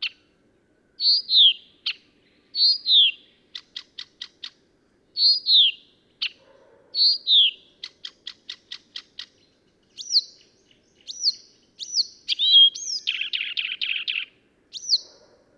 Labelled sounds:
Blyth's Reed Warbler (Acrocephalus dumetorum)
- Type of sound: song